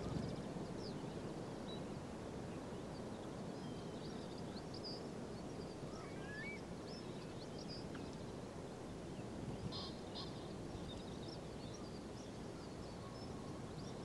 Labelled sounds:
Dunnock (Prunella modularis)
- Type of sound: song